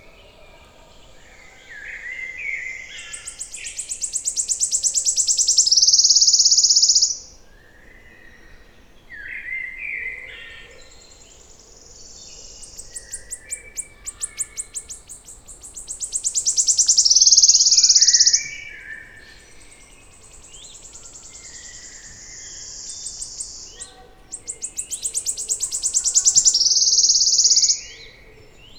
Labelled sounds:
Wood Warbler (Phylloscopus sibilatrix)
- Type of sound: song